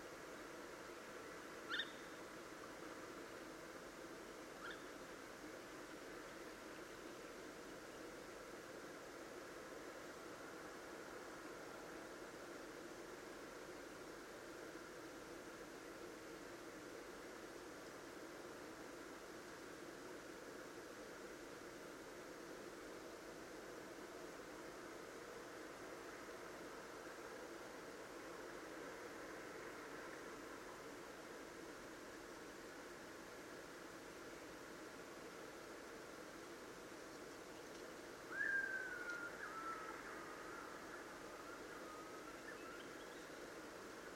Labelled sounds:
Northern Hawk-Owl (Surnia ulula)